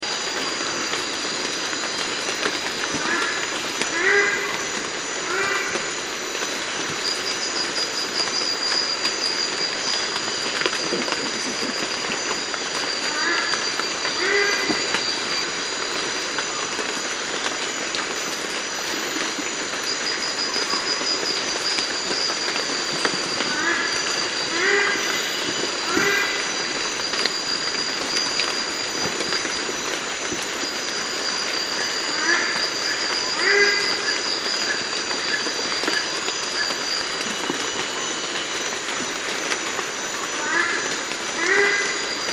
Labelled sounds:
Collared Brushturkey (Talegalla jobiensis)
- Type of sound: call
- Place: Nimbokrang, Papua, New Guinea, Indonesia
- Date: 2009-07-12